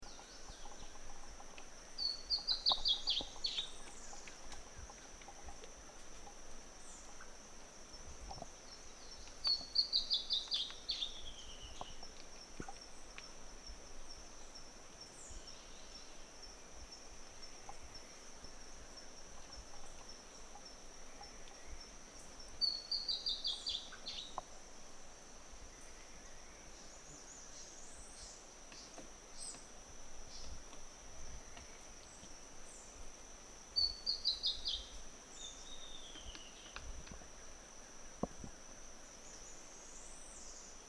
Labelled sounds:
Bertoni's Antbird (Drymophila rubricollis)
- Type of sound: song
- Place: Monte Alegre, Telêmaco Borba, Paraná, Brazil
- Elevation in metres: 850
- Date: 2013-02-25 06:30
- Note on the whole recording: FNJV 29963 - Casa da Floresta